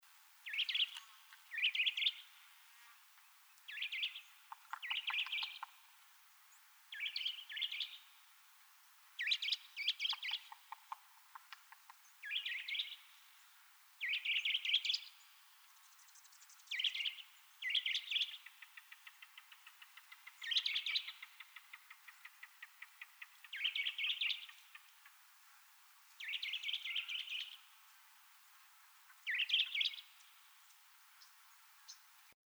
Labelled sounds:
Crissal Thrasher (Toxostoma crissale)
- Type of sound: call
- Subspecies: crissale
- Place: Portal, Arizona, United States
- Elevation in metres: 1400
- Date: 2012-10-17 12:14